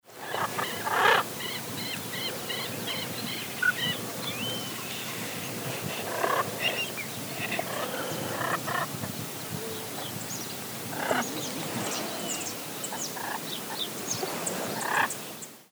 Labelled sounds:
Yellow-billed Pintail (Anas georgica)
- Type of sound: female quack
- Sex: female
- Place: Rio Yali, Chile
- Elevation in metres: 00
- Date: 2007-09-15 10:00